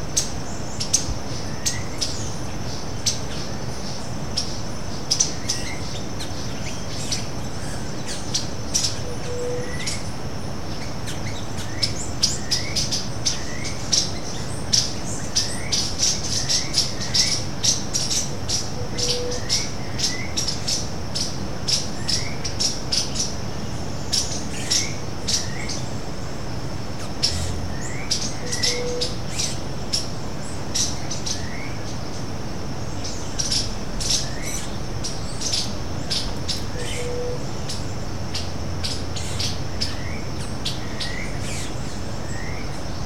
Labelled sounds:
Dusky-faced Tanager (Mitrospingus cassinii)
- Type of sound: call